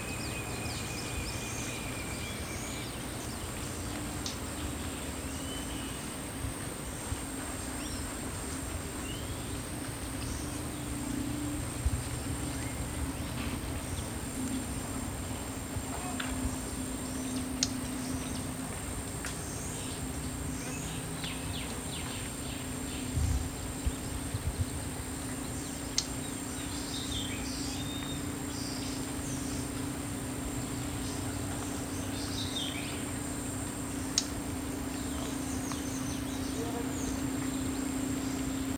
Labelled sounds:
Green Kingfisher (Chloroceryle americana)
- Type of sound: call